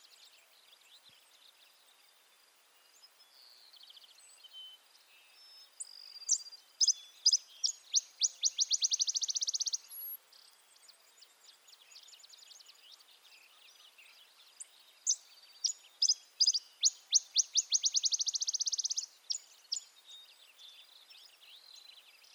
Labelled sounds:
Botteri's Sparrow (Peucaea botterii)
- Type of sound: song